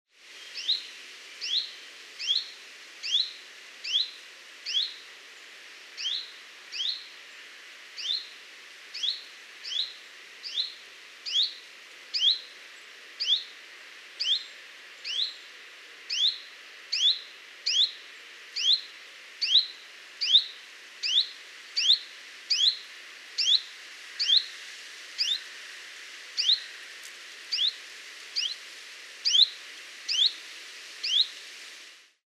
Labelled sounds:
Common Chiffchaff (Phylloscopus collybita)
- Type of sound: call
- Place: Genk, Limburg, Vlaanderen, Belgium
- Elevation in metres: 50
- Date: 2017-07-30 8:30